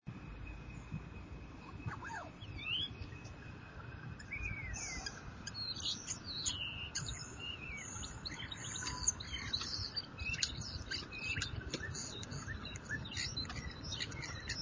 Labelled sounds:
Common Starling (Sturnus vulgaris)
- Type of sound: song
- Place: Berlin, Alexanderplatz train station, Germany
- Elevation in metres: 40
- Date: 2018-09-13 05:30
- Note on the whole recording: Incredible, complex, beatiful and high pith song of one male in the train station. He was fed by tourists, and after one of them gave him bread, he started to do this nice vocalization, probably mimicking??. Recording distance was 1 meter. I used cellphone